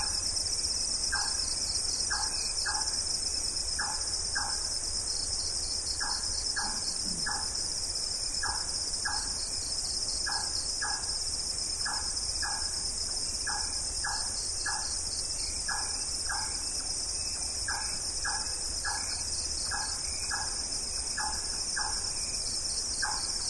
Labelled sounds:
Large-tailed Nightjar (Caprimulgus macrurus)
- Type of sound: song